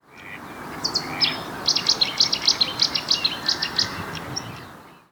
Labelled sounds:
Cetti's Warbler (Cettia cetti)
- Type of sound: song
- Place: Luz de Tavira, Tavira, Faro, Portugal
- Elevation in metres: 0
- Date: 2022-02-11 18:16